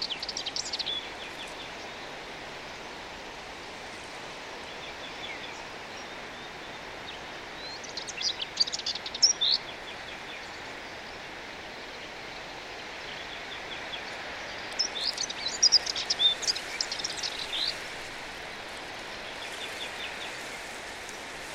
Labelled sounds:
Eastern Subalpine Warbler (Curruca cantillans)
- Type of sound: song